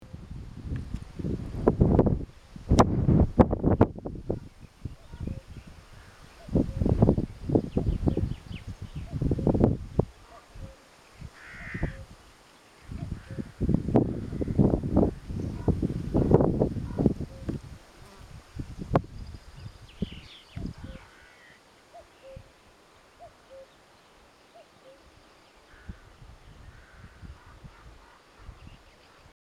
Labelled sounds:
Common Cuckoo (Cuculus canorus)
- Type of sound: song
- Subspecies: canorus
- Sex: male
- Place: Toky, Pidvolochys'kyi district, Ternopil's'ka oblast, Ukraine
- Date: 2017-06-04 12:16